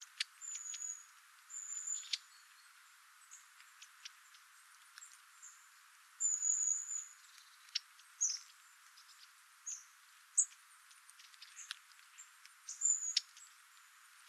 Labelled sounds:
Long-tailed Tit (Aegithalos caudatus)
- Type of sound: call, while feeding
- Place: Augsburg, Lech km 47, 0--km 50, 4, Germany
- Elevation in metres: 500
- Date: 2013-11-30 09:00
- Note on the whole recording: in mixed forest at the riverside of "Lech" -- it was a flock of 30-40 differnt Tits and Goldcrests while feeding above this path -- at 0:17, 0:18 probably Garrulus glandarrius? see also this flock XC156300, XC156301, XC156302, XC156303, XC156304